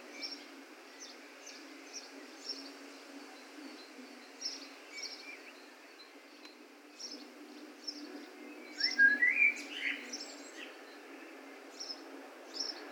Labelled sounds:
House Sparrow (Passer domesticus)